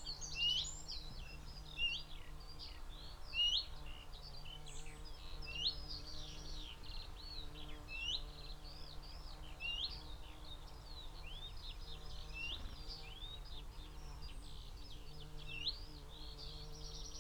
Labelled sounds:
Willow Warbler (Phylloscopus trochilus)